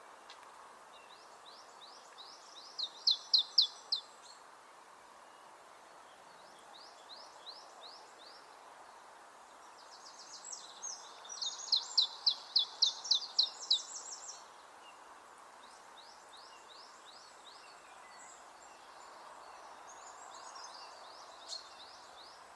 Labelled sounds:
Iberian Chiffchaff (Phylloscopus ibericus)
- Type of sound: song
- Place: Estuário do Âncora, Caminha, Viana do Castelo, Portugal
- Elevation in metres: 0
- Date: 2022-03-26 13:37